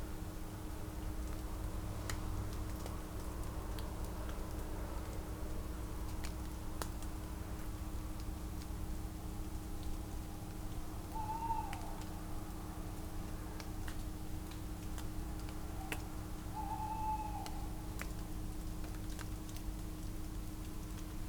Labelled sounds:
Tawny Owl (Strix aluco)
- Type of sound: call